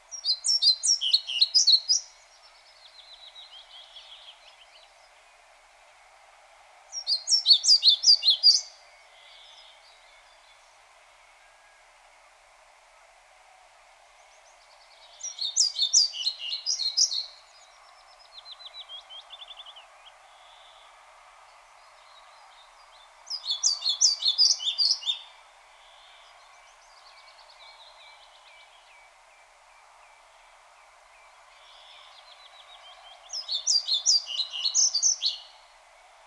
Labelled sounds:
European Pied Flycatcher (Ficedula hypoleuca)